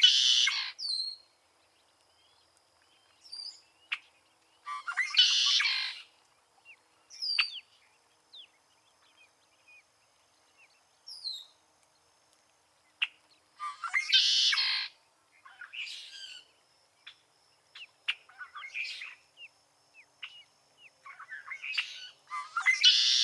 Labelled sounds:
Red-winged Blackbird (Agelaius phoeniceus)